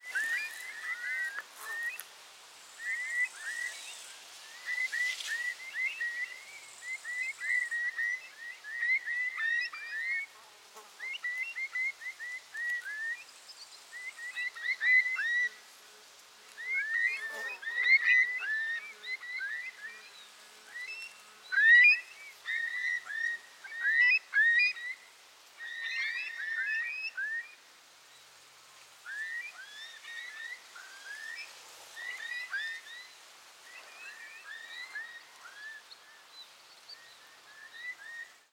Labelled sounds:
Eurasian Curlew (Numenius arquata)
- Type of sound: flight call
- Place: Landkreis Vorpommern-Greifswald (near Bugewitz), Mecklenburg-Vorpommern, Germany
- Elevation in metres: 0
- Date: 2020-07-17 15:00